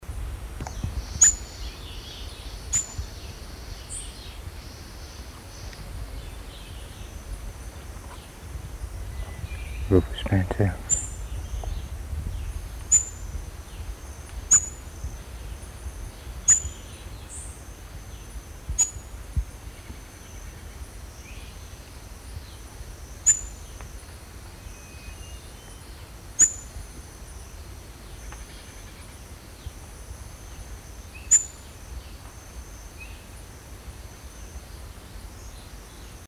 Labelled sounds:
Rufous Fantail (Rhipidura rufifrons)
- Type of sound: call
- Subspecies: russata
- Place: Solomon Islands Baranaigasi Ridge, Makira, Solomon Islands
- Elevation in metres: 900
- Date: 2006-11-29 16:45